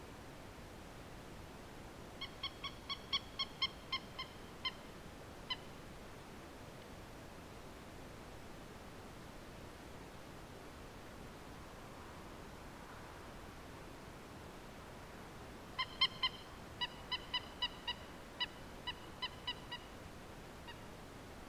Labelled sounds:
Eurasian Coot (Fulica atra)
- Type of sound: nocturnal flight call
- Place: Great Britain (near Wallington), Greater London, England, United Kingdom
- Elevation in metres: 80
- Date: 2020-04-12 02:08